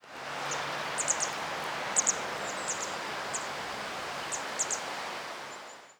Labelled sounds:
Grey Wagtail (Motacilla cinerea)
- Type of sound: flight call
- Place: Centre de Camping, Ain Soltane, Ghardimaou, Gouvernorat de Jendouba, Tunisia
- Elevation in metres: 750
- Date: 2016-02-23 11:15